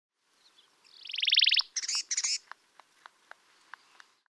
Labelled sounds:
Grey-backed Cisticola (Cisticola subruficapilla)
- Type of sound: song
- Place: Den Berg, Clanwilliam, Western Cape, South Africa
- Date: 2017-09-23 09:30